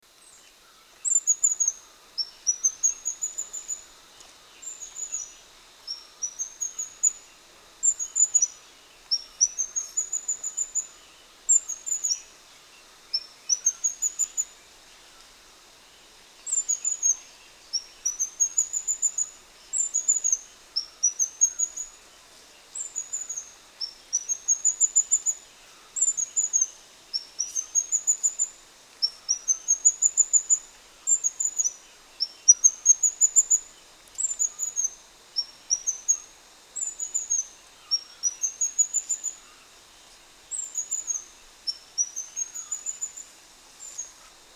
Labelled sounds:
Legge's Flowerpecker (Dicaeum vincens)
- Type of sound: song
- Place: Sinharaja Forest Reserve, Sri Lanka
- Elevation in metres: 650
- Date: 2014-03-30 14:00
- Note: natural vocalization; song from a male bird perched high in a tall tree at the edge of tall secondary forest